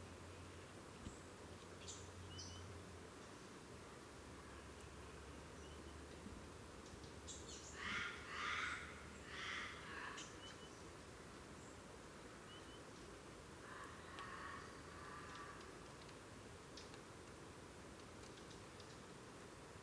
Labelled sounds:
Forest Raven (Corvus tasmanicus)
- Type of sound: call